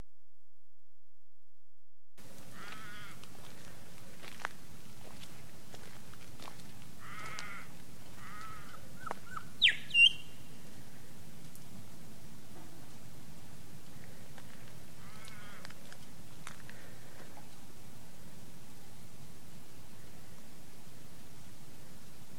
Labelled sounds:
Grey Shrikethrush (Colluricincla harmonica)
- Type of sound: song
- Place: Strahan, Tasmania, Australia
- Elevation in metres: 10
- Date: 2013-02-01 07:30
- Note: Just one loud and clear call at the Strahan Airport. Is it possibly a New Holland Honeyeater, as I had seen a few in the area earlier